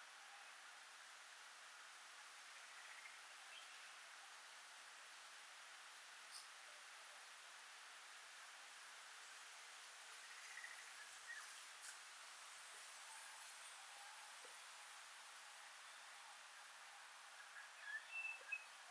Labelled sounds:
White-crowned Robin-Chat (Cossypha albicapillus)